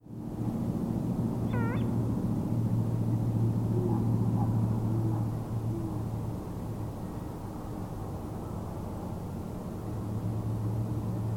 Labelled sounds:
Great Horned Owl (Bubo virginianus)
- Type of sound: call
- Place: Solvang, Santa Barbara County, California, United States
- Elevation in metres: 180
- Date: 2019-10-13 05:30
- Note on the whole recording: Five night calls of Great Horned Owl (the first call was uploaded as XC502529). Karla Bloem responded that this is likely a female (and not a juvenile)